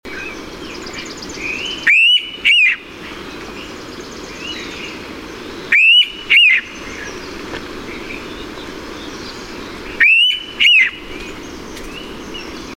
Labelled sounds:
Indian Pitta (Pitta brachyura)
- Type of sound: song
- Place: hingolgsdh nature education sanctuary, India
- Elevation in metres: 0
- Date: 2011-08-17